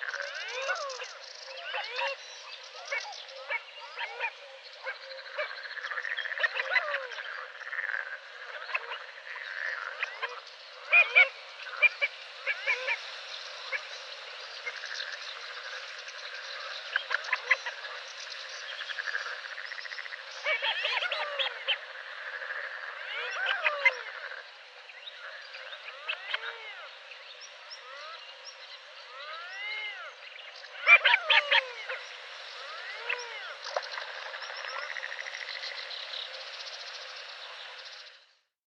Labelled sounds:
Common Pochard (Aythya ferina)
- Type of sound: call